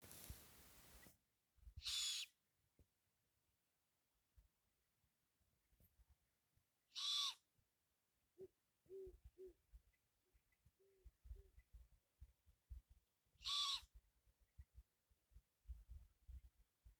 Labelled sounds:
Great Horned Owl (Bubo virginianus)
- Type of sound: call
- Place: Murillo, Tolima, Colombia
- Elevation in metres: 3900
- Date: 2018-02-03 18:30
- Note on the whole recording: Younger individual, calling for an adult